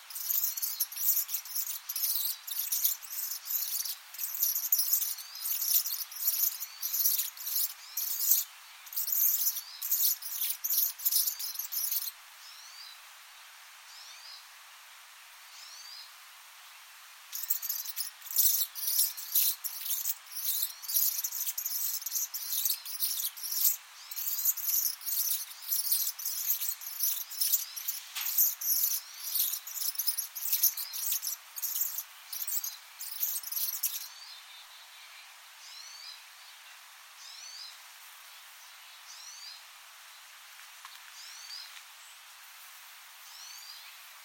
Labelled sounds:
Anna's Hummingbird (Calypte anna)
- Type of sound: song